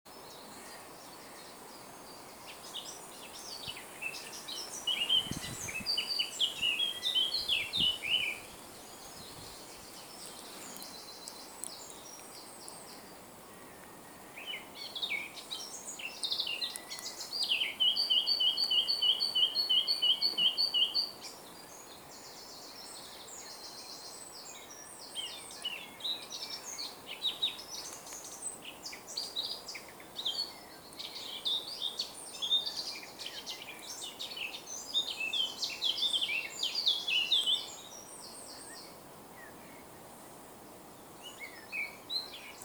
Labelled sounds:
Eurasian Blackcap (Sylvia atricapilla)
- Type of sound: "Leiern"-motives, song
- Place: Kiel, Schleswig-Holstein, Germany
- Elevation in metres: 20
- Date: 2015-05-28 07:30
- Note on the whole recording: Special song with "Leiern"-motives. The motives can be heard at the start and end of this record. They were given during permanent song in Intervalls from 1 to 3 minutes. The bird was watched for 1 hour when it was singing and moving through a treetop (oak tree)